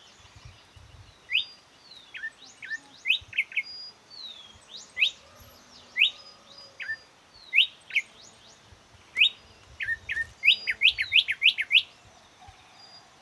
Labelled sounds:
Black-striped Sparrow (Arremonops conirostris)
- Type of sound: song